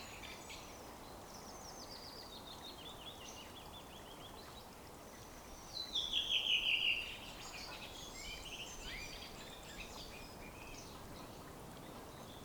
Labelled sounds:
Redwing (Turdus iliacus)
- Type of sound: song